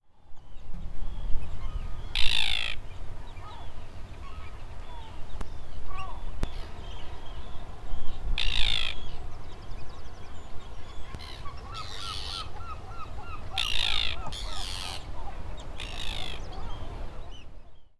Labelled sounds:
Arctic Tern (Sterna paradisaea)
- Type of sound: call
- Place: Isle of May, Fife, Scotland, United Kingdom
- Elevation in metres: 10
- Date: 2016-05-31 09:00